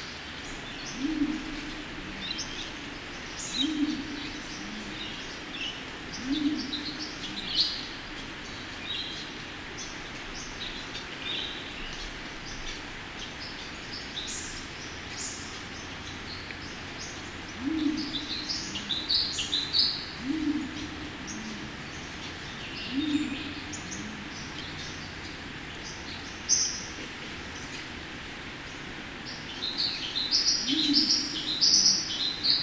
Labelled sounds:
White-headed Pigeon (Columba leucomela)
- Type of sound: call